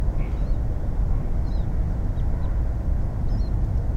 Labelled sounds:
Parrot Crossbill (Loxia pytyopsittacus)
- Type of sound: flight call
- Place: Rekken, Berkelland, Gelderland, Netherlands
- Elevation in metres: 20
- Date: 2022-10-21 10:00